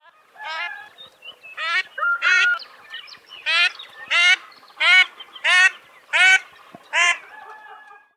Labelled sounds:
Yellow-billed Duck (Anas undulata)
- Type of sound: call
- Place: Klerksdorp, Southern DC, North West, South Africa
- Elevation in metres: 1400
- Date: 2019-04-27 06:30
- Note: Two birds flying in too a small quarry hole filled with water